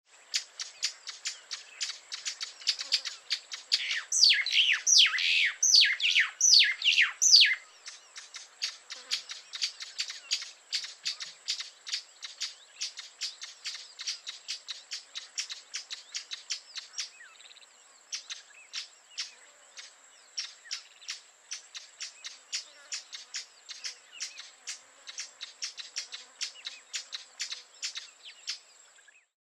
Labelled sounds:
White-browed Sparrow-Weaver (Plocepasser mahali)
- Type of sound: call, song, call and song
- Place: Mutulanganga area, Southern province, Zambia
- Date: 2017-12-05 17:45